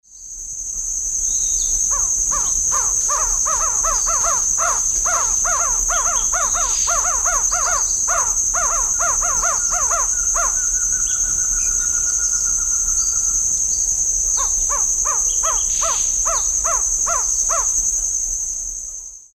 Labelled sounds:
Slaty-tailed Trogon (Trogon massena)
- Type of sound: song
- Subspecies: australis
- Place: Esmeraldas: La Pampa near Cayapas-Mataje Ecological Reserve, Ecuador
- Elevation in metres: 5
- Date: 1999-12-16